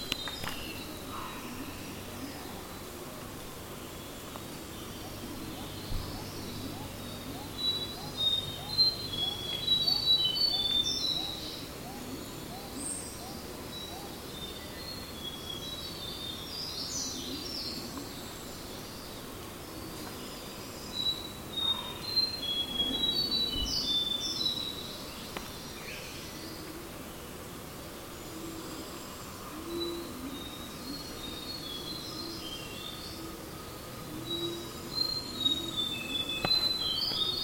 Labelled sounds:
Little Cuckoo-Dove (Macropygia ruficeps)
- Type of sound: masl song
- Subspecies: ruficeps
- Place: Mt Ijen East Java, Indonesia
- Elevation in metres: 1700
- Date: 2016-09-03 06:00